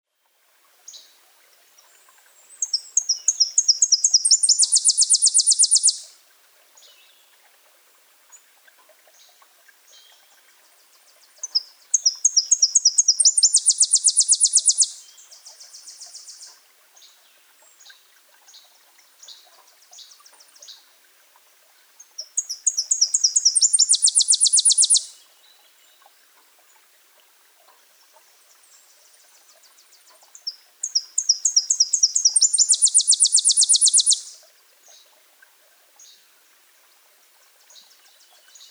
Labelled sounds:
Tennessee Warbler (Leiothlypis peregrina)
- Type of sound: song
- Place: Lac-au-Brochet, La Haute-Côte-Nord, Québec, Canada
- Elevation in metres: 260
- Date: 2017-06-03 09:12